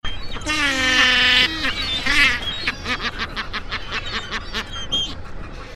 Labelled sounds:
Caspian Gull (Larus cachinnans)
- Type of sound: long call, short call
- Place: Hamburg, Hamburg, Germany
- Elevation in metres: 0
- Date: 2019-11-24 11:00